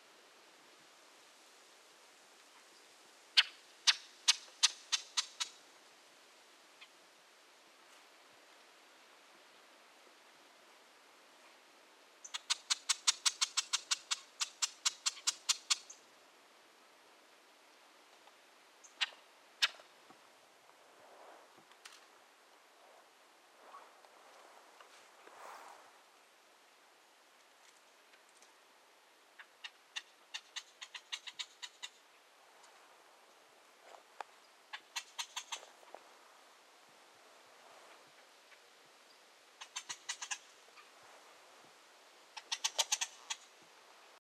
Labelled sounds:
Cactus Wren (Campylorhynchus brunneicapillus)
- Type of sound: call